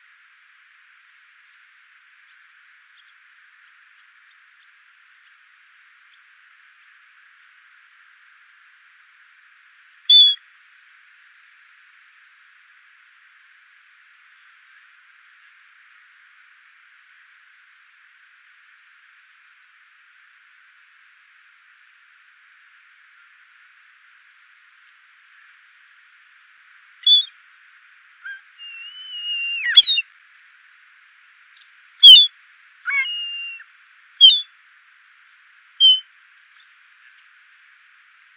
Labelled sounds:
Common Gull (Larus canus)
- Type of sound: call